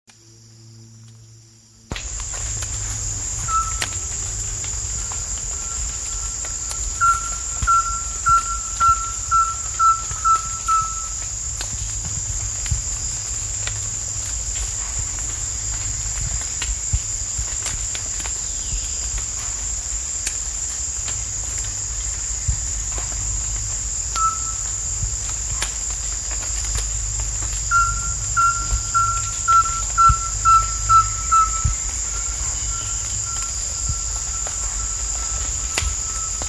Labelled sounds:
Rusty-belted Tapaculo (Liosceles thoracicus)
- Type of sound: song
- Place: Pantiacolla Lodge, Manu, Madre de Dios, Peru
- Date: 2000-06-14 8:35